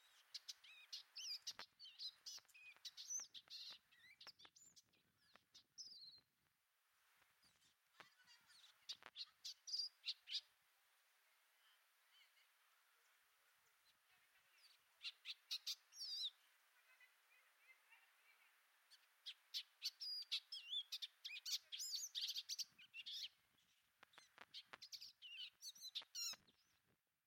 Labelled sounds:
Western Olivaceous Warbler (Iduna opaca)